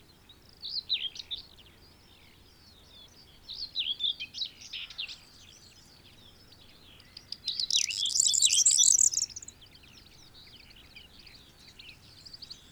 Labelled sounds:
Corn Bunting (Emberiza calandra)